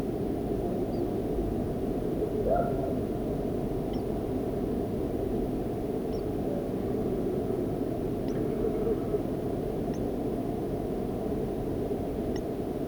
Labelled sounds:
Eurasian Coot (Fulica atra)
- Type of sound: nocturnal flight call
- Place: Marki, powiat wołomiński, mazowieckie, Poland
- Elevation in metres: 80
- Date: 2020-03-14 22:30
- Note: Hello, can anybody help with ID of this bird, I thinking about Black Redstart